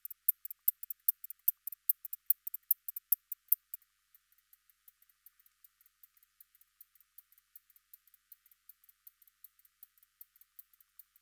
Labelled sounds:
Hvar Saw Bush-cricket (Barbitistes kaltenbachi)
- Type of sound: calling song